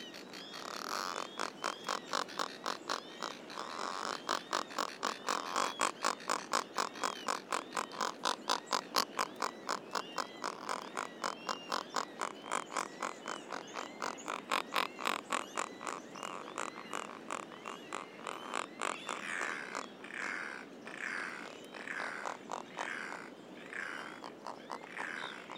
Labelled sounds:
Brown Noddy (Anous stolidus)
- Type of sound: call